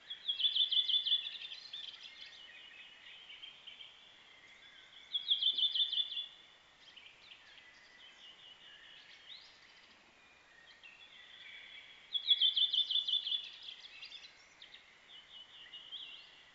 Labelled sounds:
Redwing (Turdus iliacus)
- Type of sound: song